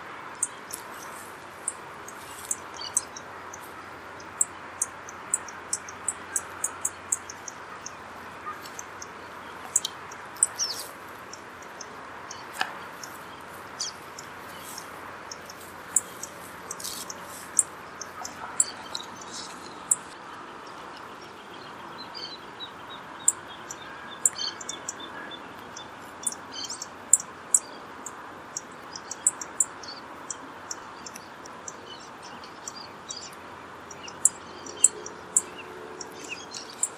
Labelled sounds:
Grassland Sparrow (Ammodramus humeralis)
- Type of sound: call